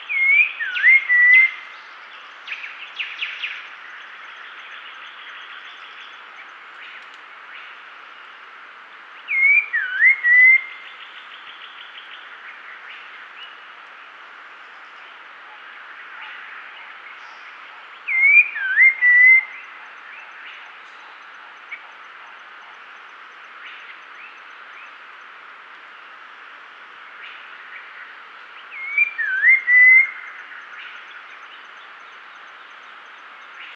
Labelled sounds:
Tanzanian Illadopsis (Illadopsis distans)
- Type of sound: song